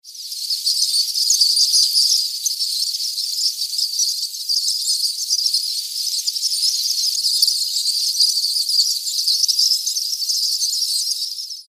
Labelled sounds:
White-rumped Sandpiper (Calidris fuscicollis)
- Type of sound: call
- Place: Rio Grande, Tierra del Fuego, Argentina
- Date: 2000-11-20